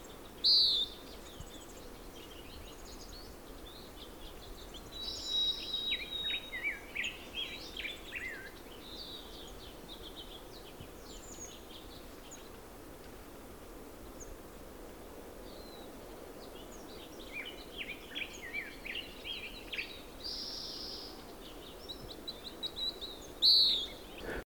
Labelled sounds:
Western Wood Pewee (Contopus sordidulus)
- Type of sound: call